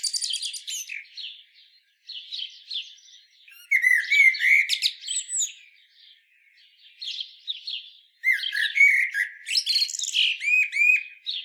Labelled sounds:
Common Blackbird (Turdus merula)
- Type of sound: song